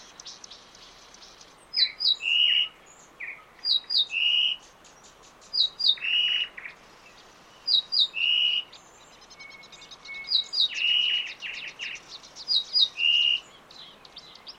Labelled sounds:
Blyth's Reed Warbler (Acrocephalus dumetorum)
- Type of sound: song